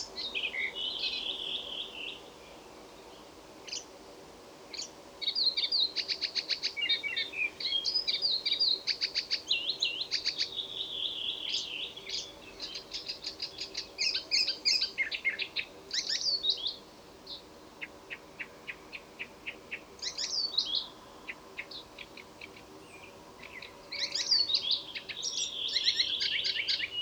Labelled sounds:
Icterine Warbler (Hippolais icterina)
- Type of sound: song